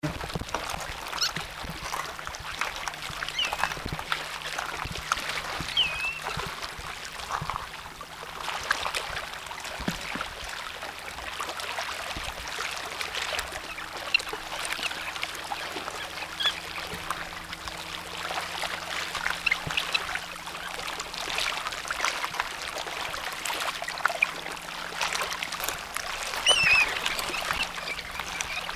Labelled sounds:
Surfbird (Calidris virgata)
- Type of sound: call
- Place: La Ensenada, Costa Rica
- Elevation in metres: 10
- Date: 2014-01-16 10:00